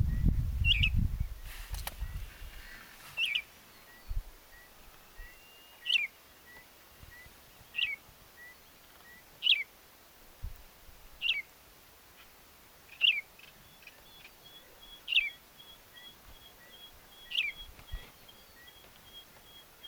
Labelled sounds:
Eastern Clapper Lark (Mirafra fasciolata)
- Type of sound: call